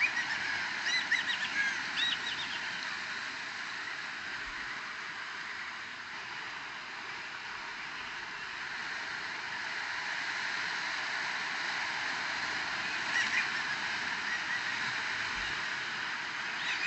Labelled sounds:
Barolo Shearwater (Puffinus baroli)